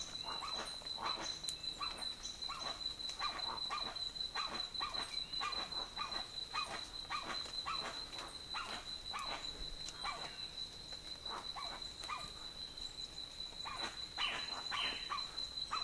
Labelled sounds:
Andean Guan (Penelope montagnii)
- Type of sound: song